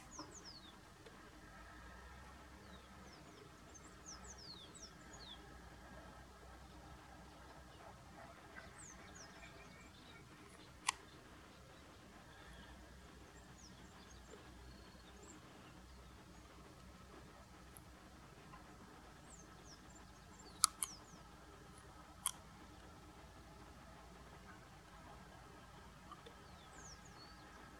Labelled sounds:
Arabian Serin (Crithagra rothschildi)
- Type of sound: song
- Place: Aseer Province, Saudi Arabia
- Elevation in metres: 2000
- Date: 2018-12-15 10:00